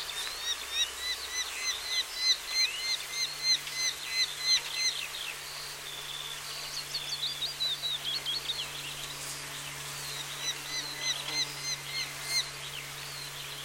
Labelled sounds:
Eurasian Hobby (Falco subbuteo)